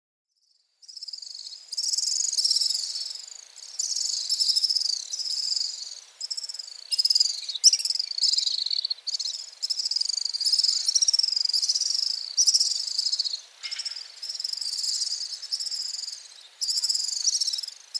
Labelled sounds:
House Swift (Apus nipalensis)
- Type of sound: flight call
- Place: Sibu, Bahagian Sibu, Sarawak, Malaysia
- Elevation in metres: 10
- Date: 2015-07-16 16:00
- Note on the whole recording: Dozens of birds flying outside 9th floor of hotel window